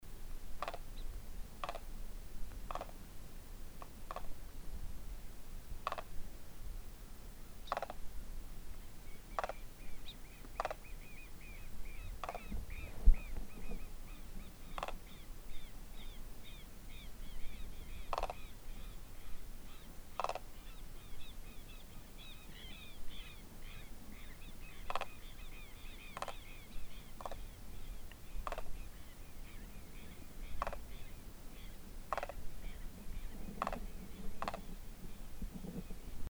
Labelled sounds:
Jabiru (Jabiru mycteria)
- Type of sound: bill snap
- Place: Estancia Maria Concepcion (Ruta 72), Santo Tome, Virasoro, Corrientes, Argentina
- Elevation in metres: 50
- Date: 2011-07-19 10:00